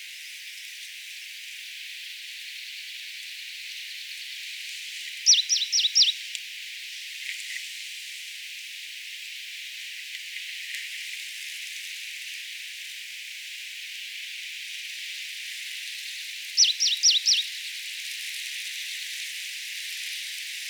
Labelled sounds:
Dusky Warbler (Phylloscopus fuscatus)
- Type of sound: song